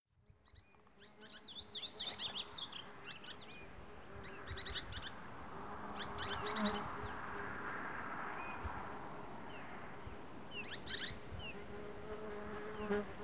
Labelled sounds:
Spix's Spinetail (Synallaxis spixi)
- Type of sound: song
- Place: Profundidad, Candelaria, Misiones, Argentina
- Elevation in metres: 90
- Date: 2017-12-05 15:30
- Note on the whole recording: Dos individuos registrados en un sector de vegetación arbustiva al costado de la Ruta Provincial 204 en cercanías del Arroyo Garupá. Los mismos vocalizan de manera espontánea mientras recorren la vegetación a poca distancia del suelo